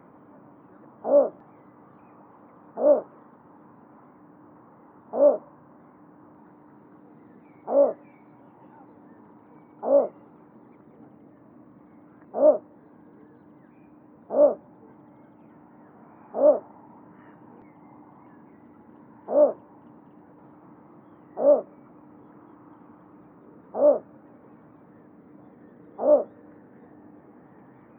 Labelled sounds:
Little Bittern (Ixobrychus minutus)
- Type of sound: song